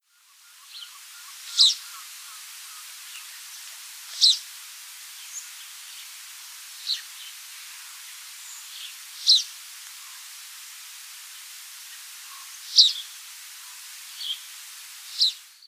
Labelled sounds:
Richard's Pipit (Anthus richardi)
- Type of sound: call, flight call
- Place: Træna, Norway
- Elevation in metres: -390
- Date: 2015-10-11 09:00
- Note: Recorded with Iphone and edited in audacity